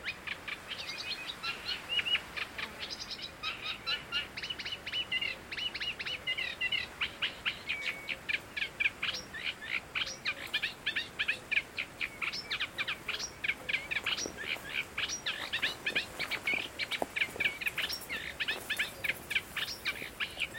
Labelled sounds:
Eurasian Reed Warbler (Acrocephalus scirpaceus)
- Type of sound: song